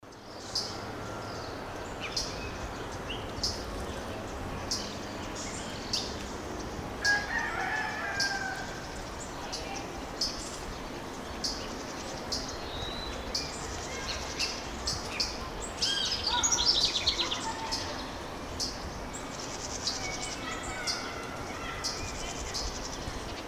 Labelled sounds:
Louisiana Waterthrush (Parkesia motacilla)
- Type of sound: call
- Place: Parque Los Colomos, Guadalajara, Jalisco, Mexico
- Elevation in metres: 1600
- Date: 2015-10-22 09:30